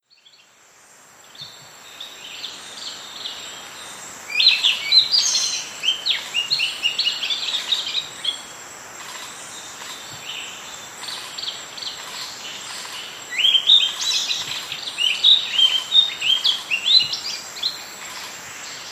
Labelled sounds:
Green-backed Flycatcher (Ficedula elisae)
- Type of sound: song
- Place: Central Catchment Nature Reserve, Singapore
- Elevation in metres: 60
- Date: 2018-04-07 07:30